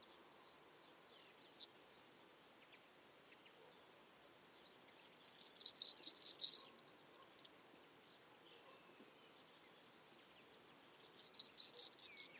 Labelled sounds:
Yellowhammer (Emberiza citrinella)
- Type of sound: song